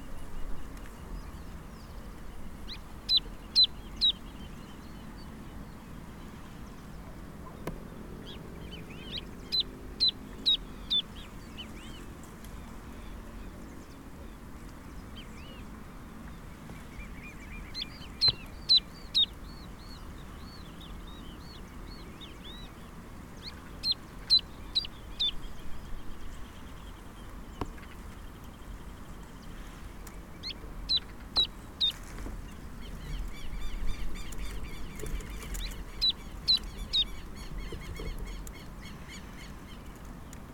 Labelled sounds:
Freckle-breasted Thornbird (Phacellodomus striaticollis)
- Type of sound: call